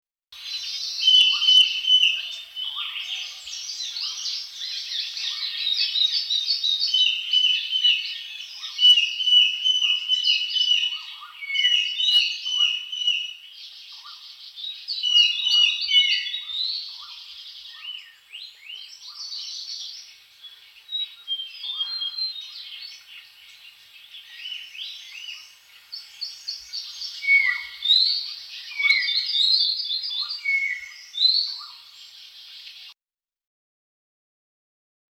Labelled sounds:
Indochinese Green Magpie (Cissa hypoleuca)
- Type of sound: call, song
- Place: Mount Lang Bian, Vietnam
- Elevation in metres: 2500